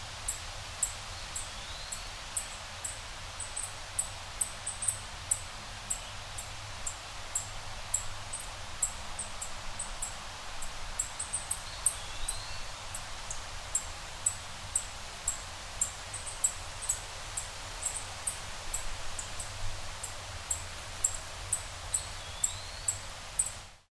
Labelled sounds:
Chipping Sparrow (Spizella passerina)
- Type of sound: alarm call